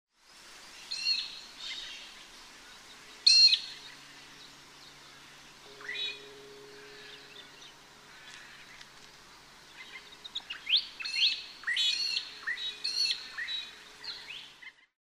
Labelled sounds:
Magpie-lark (Grallina cyanoleuca)
- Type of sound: call
- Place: Bells Swamp, Victoria, Australia
- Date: 2023-10-14 12:00